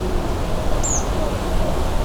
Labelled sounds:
Tree Pipit (Anthus trivialis)
- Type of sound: flight call
- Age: adult
- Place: Wellin, Namur, Wallonie, Belgium
- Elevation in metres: 340
- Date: 2021-10-01 09:03
- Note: Oiseau en vol migratoire, enregistrement non modifié